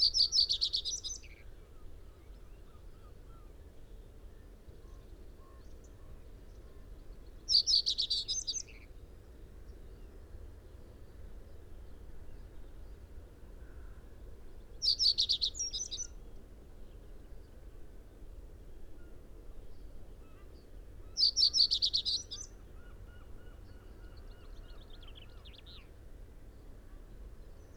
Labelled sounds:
Common Reed Bunting (Emberiza schoeniclus)
- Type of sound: song